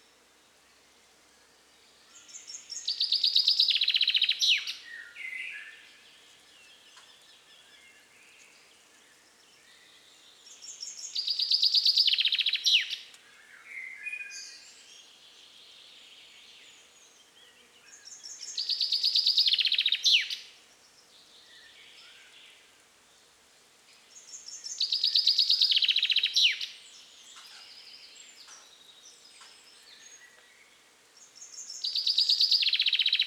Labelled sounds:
Common Chaffinch (Fringilla coelebs)
- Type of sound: song